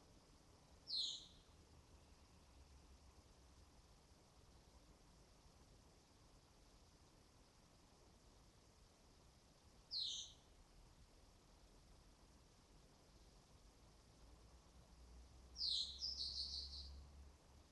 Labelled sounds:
Blue Whistling Thrush (Myophonus caeruleus)
- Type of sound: call